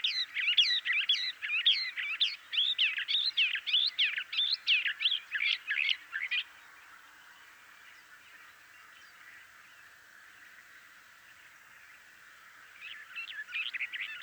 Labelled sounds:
Bendire's Thrasher (Toxostoma bendirei)
- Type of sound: song